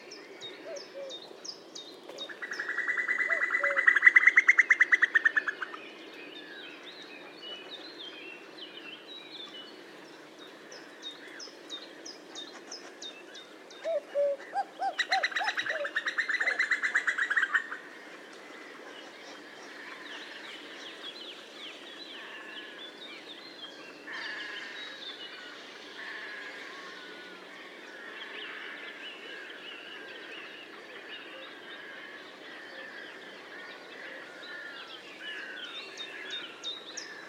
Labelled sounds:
Common Cuckoo (Cuculus canorus)
- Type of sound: call, song
- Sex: female, male
- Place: Hensies, Hainaut, Wallonie, Belgium
- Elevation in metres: 20
- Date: 2021-05-20 09:53